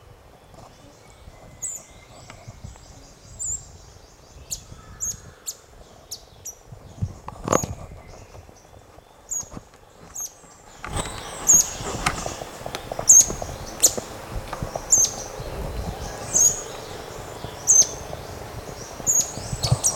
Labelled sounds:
Striped Flowerpecker (Dicaeum aeruginosum)
- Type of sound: song